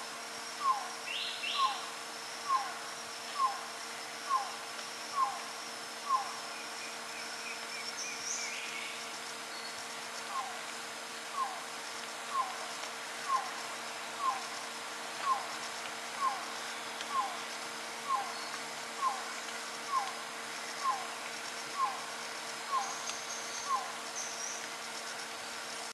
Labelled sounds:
Pearly-breasted Cuckoo (Coccyzus euleri)
- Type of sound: song